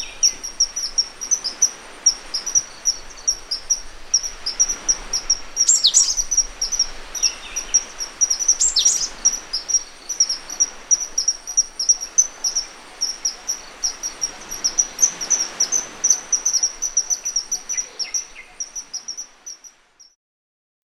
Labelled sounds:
Cerulean Kingfisher (Alcedo coerulescens)
- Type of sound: alarm call